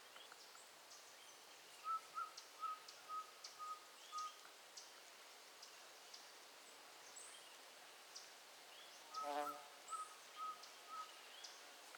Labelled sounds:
Subtropical Pygmy Owl (Glaucidium parkeri)
- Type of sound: song